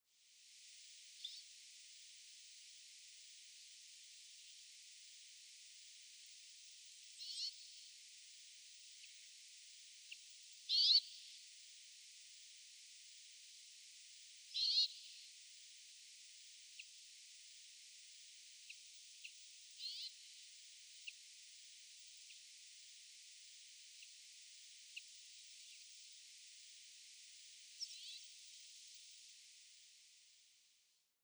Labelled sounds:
Brambling (Fringilla montifringilla)
- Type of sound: call, flight call
- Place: Groesbeek, Groesbeek, Gelderland, Netherlands
- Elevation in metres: 20
- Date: 2013-09-13 08:00